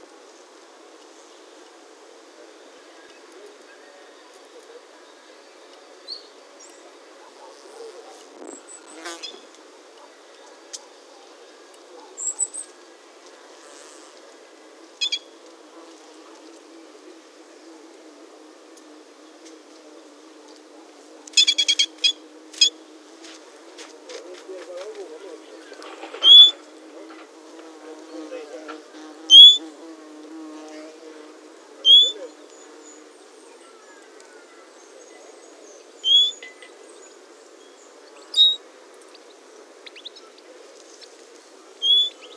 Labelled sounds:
Corsican Finch (Carduelis corsicana)